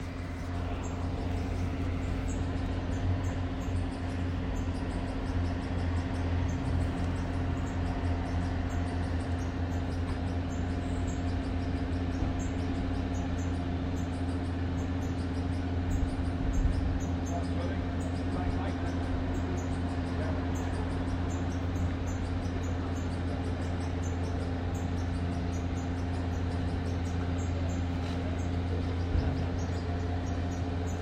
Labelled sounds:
European Goldfinch (Carduelis carduelis)
- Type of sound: begging call, call
- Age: juvenile
- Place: St John's Church, 2 Secker Street, Waterloo, London, England, United Kingdom
- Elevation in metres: 0
- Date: 2020-05-06 11:00
- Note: One adult European goldfinch was feeding about 3 juveniles high on an English walnut tree in a Church's garden. Juveniles were flicking wings to beg for food